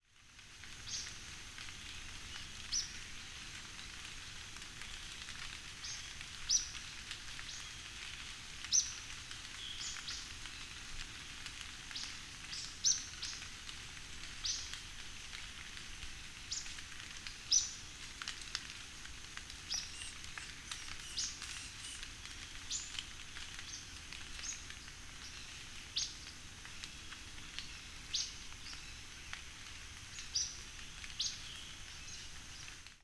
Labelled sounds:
Acadian Flycatcher (Empidonax virescens)
- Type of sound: begging call
- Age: juvenile
- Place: Abington (near Huntingdon Valley), Montgomery, Pennsylvania, United States
- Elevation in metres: 60
- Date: 2023-08-07 07:55